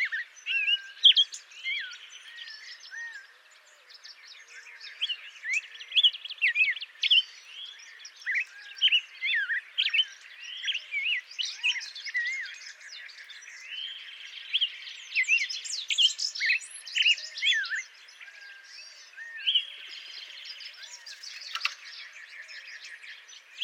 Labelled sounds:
Black-headed Grosbeak (Pheucticus melanocephalus)
- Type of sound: song